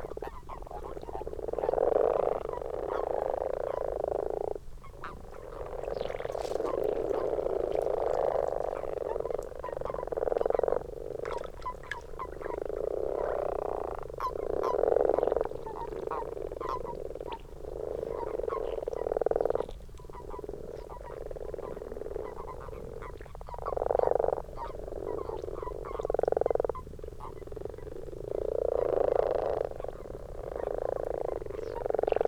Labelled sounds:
Common Frog (Rana temporaria)
- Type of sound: advertisement call